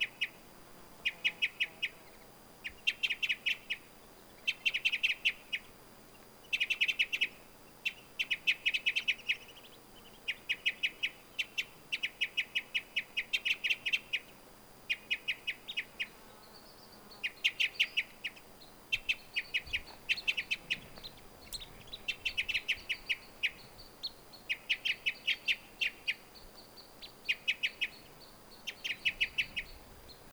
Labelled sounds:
Red Crossbill (Loxia curvirostra)
- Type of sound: alarm call